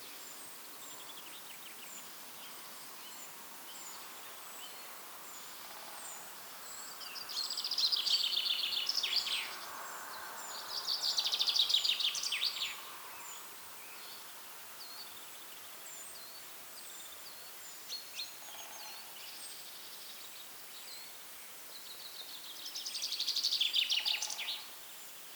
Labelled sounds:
Eurasian Treecreeper (Certhia familiaris)